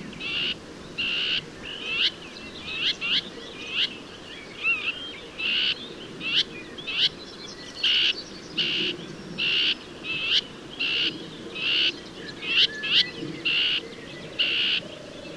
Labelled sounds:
Common Whitethroat (Curruca communis)
- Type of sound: call